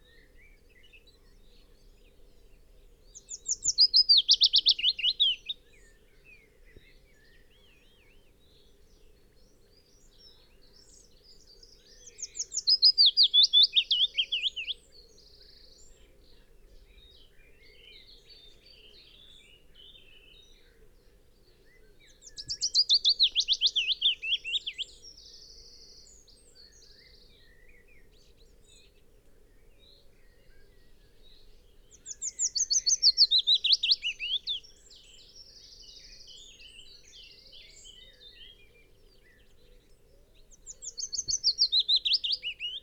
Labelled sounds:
Willow Warbler (Phylloscopus trochilus)
- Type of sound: song